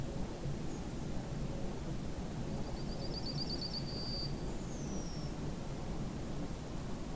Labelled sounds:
Yellowhammer (Emberiza citrinella)
- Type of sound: call
- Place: Tønder, Tønder Municipality, Region of Southern Denmark, Denmark
- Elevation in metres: 0
- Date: 2022-08-06 05:06